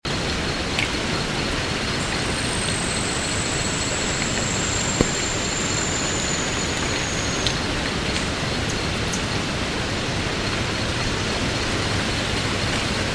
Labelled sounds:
Black-throated Brilliant (Heliodoxa schreibersii)
- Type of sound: song
- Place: Wildsumaco, 5km NW Guagua Sumaco, Napo, Ecuador
- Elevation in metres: 1400
- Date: 2008-08-14 7:00